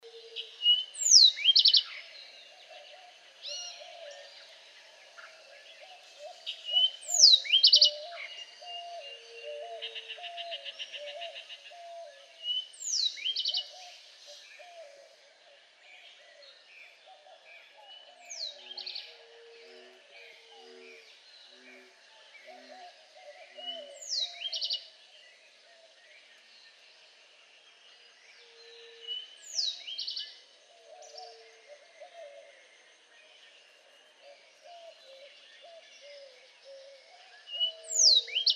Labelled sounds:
Happy Wren (Pheugopedius felix)
- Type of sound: song
- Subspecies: sonorae
- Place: Los Hornos, Cajeme, Sonora, Mexico
- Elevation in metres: 40
- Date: 2018-07-18 05:30
- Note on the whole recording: individual no 1 of two recorded on this date